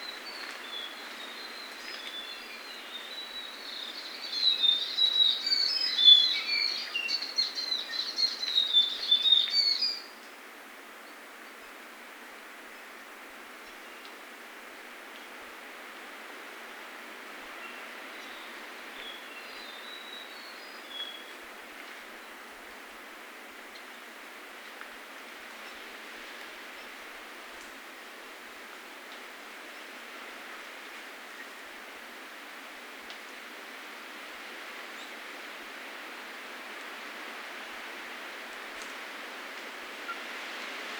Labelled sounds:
Pipipi (Mohoua novaeseelandiae)
- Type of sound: song
- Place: Ulva Island, New Zealand
- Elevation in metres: 50
- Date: 2014-01-11 19:00